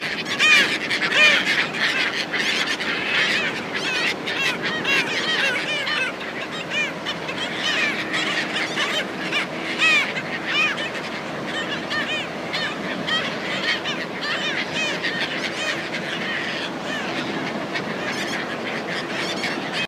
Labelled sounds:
Black Skimmer (Rynchops niger)
- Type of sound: alarm call, attack call, call
- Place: Chandeleur Islands, Breton Sound NWR, St. Bernard Parish, United States
- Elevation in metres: 0
- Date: 2015-07-10 09:00